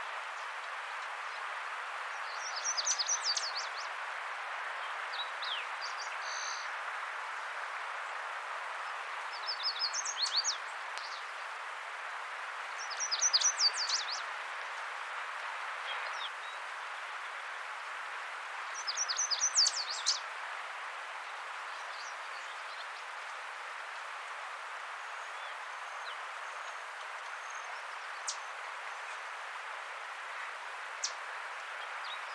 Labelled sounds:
American Yellow Warbler (Setophaga aestiva)
- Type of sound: song